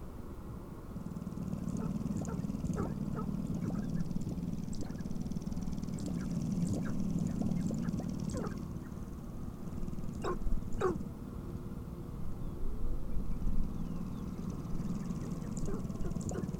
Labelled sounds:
Sharp-tailed Grouse (Tympanuchus phasianellus)